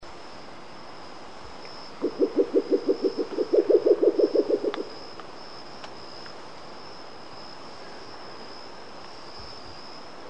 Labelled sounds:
Spectacled Owl (Pulsatrix perspicillata)
- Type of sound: song
- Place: Parapetiguasu, Serrania Imboche, Santa Cruz, Bolivia
- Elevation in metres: 1200
- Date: 2004-09-04 5:58